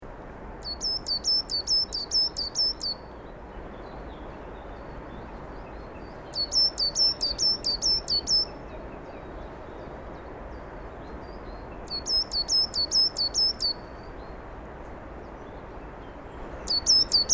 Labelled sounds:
Coal Tit (Periparus ater)
- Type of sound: song
- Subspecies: abietum
- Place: F05 Les Fréaux, France
- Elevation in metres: 1400
- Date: 2007-05-19